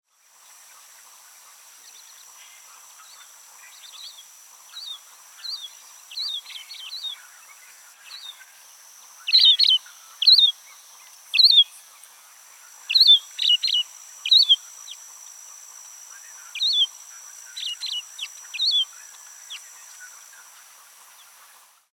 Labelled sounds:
Yellow-throated Longclaw (Macronyx croceus)
- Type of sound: flight call
- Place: Mabamba Bay, Busiro (near Entebbe), Wakiso, Central Region, Uganda
- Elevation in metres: 1100
- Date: 2015-02-22 08:23